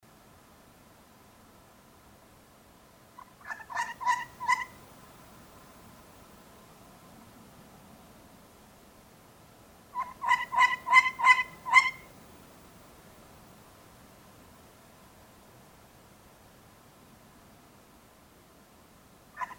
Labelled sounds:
Tawny Owl (Strix aluco)
- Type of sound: call
- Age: juvenile
- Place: Thongsbridge, Holmfirth, West Yorkshire, United Kingdom
- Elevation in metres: 150
- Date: 2018-08-05 23:30